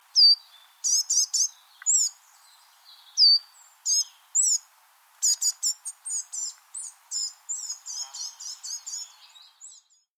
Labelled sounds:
Coal Tit (Periparus ater)
- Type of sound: alarm call
- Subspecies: ater
- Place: Grünenbergpass, Bern, Switzerland
- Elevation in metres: 1600
- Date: 2017-06-11 11:00